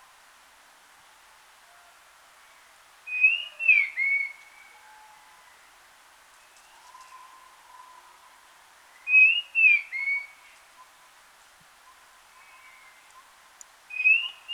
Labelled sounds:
Long-billed Thrush (Zoothera monticola)
- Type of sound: song